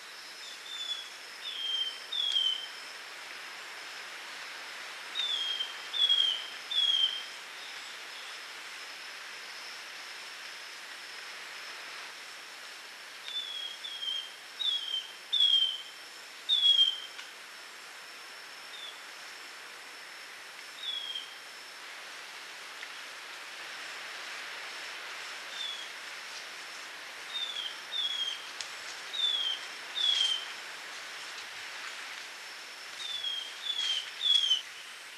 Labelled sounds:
Alagoas Antwren (Myrmotherula snowi)